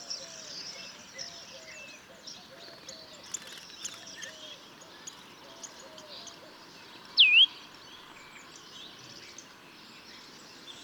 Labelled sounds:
Eurasian Nuthatch (Sitta europaea)
- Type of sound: song